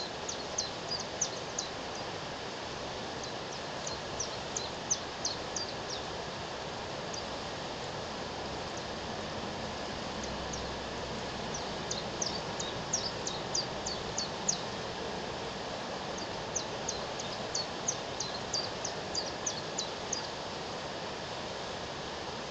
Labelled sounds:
Common Chiffchaff (Phylloscopus collybita)